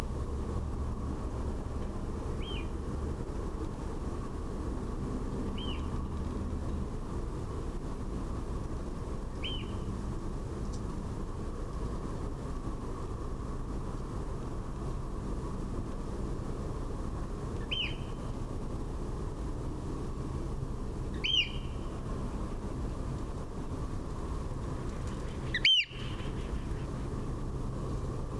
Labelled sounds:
Eurasian Oystercatcher (Haematopus ostralegus)
- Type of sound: nocturnal flight call
- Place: Neu Wulmstorf (Harburg, Niedersachsen), Germany
- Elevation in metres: 10
- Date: 2020-03-27 20:45